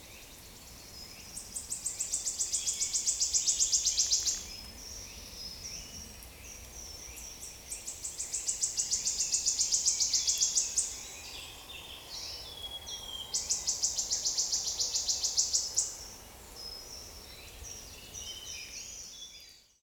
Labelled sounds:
Wood Warbler (Phylloscopus sibilatrix)